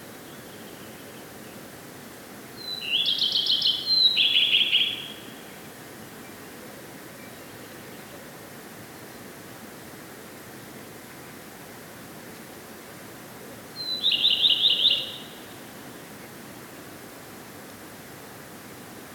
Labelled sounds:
Common Redstart (Phoenicurus phoenicurus)
- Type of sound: song